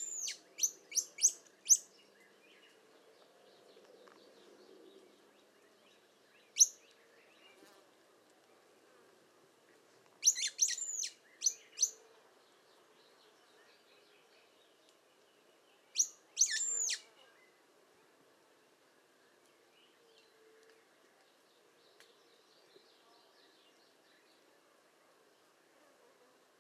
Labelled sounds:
Sulphur-bellied Flycatcher (Myiodynastes luteiventris)
- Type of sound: call